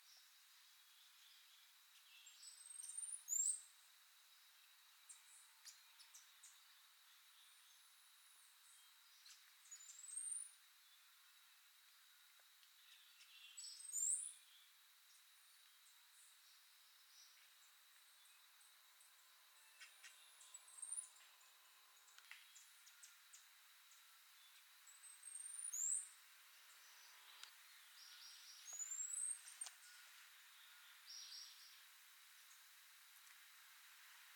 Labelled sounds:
Orange-breasted Fruiteater (Pipreola jucunda)
- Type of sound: call
- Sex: female, male
- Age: adult, juvenile
- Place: Nanegalito (near Tandayapa), Distrito Metropolitano de Quito, Pichincha, Ecuador
- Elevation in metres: 1800
- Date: 2023-09-12 07:30
- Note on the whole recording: one adult male, one adult female, and at least one recently fledged bird (prob. some weeks out of nest; flew well--followed adults); beginning of file is one adult call nearly overlapping with this fledgling call (which is stuttered)